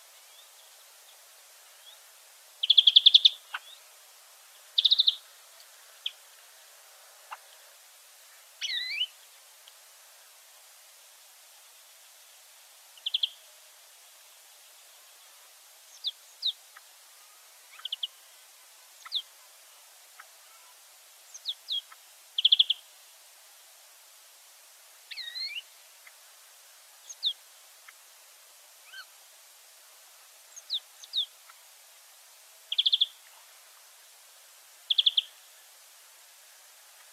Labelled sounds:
European Greenfinch (Chloris chloris)
- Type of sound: call